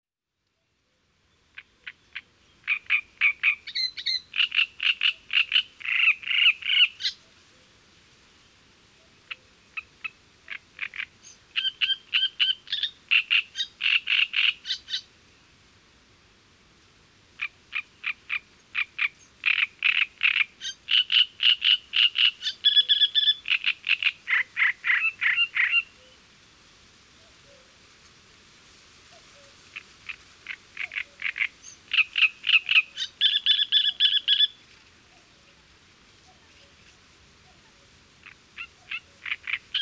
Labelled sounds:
Great Reed Warbler (Acrocephalus arundinaceus)
- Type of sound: song
- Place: Tulcea, Romania
- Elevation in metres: 0
- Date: 1997-05-21 17:00